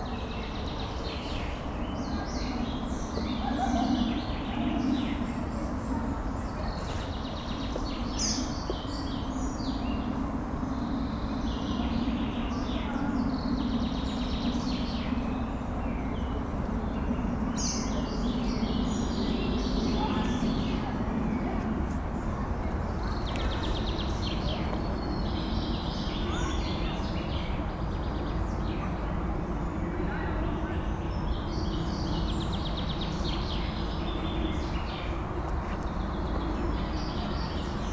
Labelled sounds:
Common Blackbird (Turdus merula)
- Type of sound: call